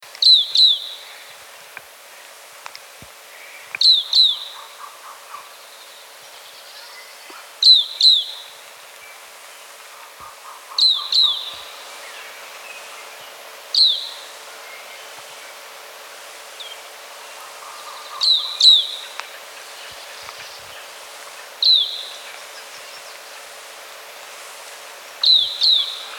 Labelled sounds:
Evening Grosbeak (Hesperiphona vespertina)
- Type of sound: call
- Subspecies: montana
- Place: Scotia Canyon, Huachuca Mountains, United States
- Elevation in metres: 1800
- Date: 1999-05-14 06:45